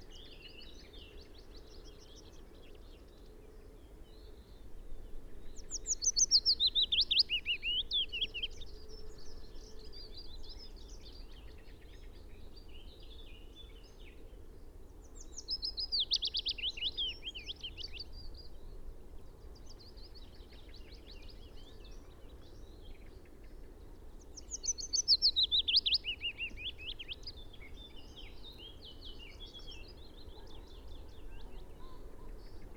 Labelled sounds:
Willow Warbler (Phylloscopus trochilus)
- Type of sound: song